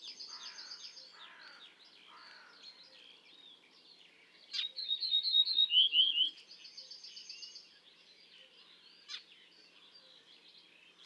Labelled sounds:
Ortolan Bunting (Emberiza hortulana)
- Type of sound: song